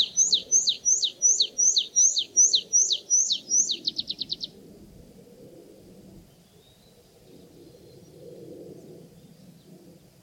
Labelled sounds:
Semicollared Flycatcher (Ficedula semitorquata)
- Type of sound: song